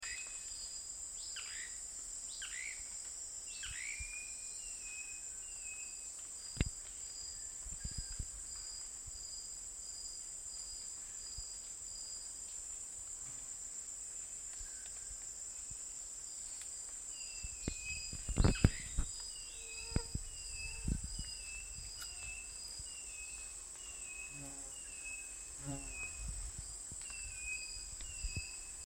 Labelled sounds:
Blue-crowned Manakin (Lepidothrix coronata)
- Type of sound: song
- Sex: male
- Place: San Lorenzo, Loreto, Peru
- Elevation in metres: 160
- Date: 2013-06-19